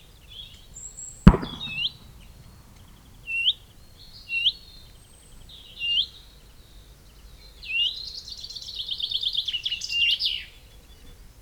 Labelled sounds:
Willow Warbler (Phylloscopus trochilus)
- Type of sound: call